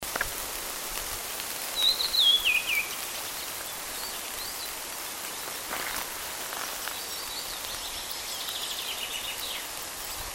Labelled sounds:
Redwing (Turdus iliacus)
- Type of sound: song
- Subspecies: iliacus
- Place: Punkaharju, Savonlinna, Southern Savonia, Finland
- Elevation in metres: 90
- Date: 2014-06-30 09:00
- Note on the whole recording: Recorded in rain